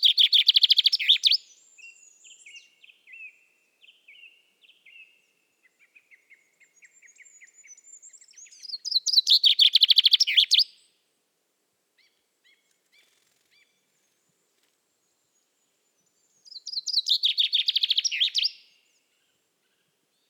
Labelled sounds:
Common Chaffinch (Fringilla coelebs)
- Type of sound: song